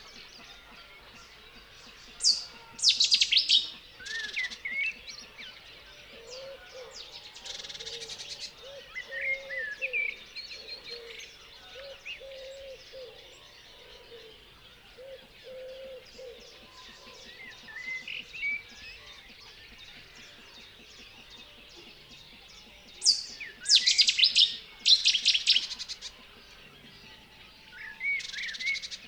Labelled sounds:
Cetti's Warbler (Cettia cetti)
- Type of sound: song
- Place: Westhay Moor, Somerset, England, United Kingdom
- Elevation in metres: 0
- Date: 2020-05-17 05:18
- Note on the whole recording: Singing from scrub by a reedbed. This individual sings seven times within this recording - rather more frequently than in I sometimes find for this species. Recorded on a lovely still morning with an Olympus LS-12 and Sennheiser ME66 handheld. Edited below 100 Hz to remove some light handling noise